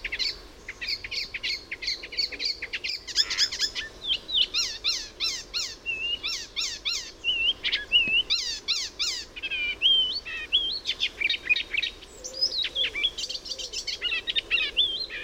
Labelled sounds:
Icterine Warbler (Hippolais icterina)
- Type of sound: song